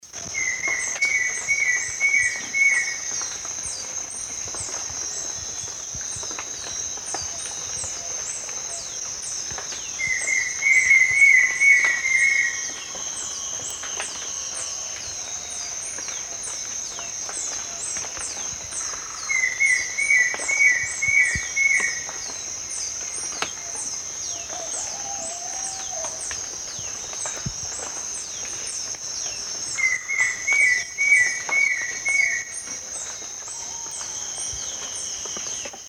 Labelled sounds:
Black-throated Hermit (Phaethornis atrimentalis)
- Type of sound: song, song at lek
- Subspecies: atrimentalis
- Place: Pastaza: Kapawi area, left bank Río Pastaza, Ecuador
- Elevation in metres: 200
- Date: 1996-10-24 6:30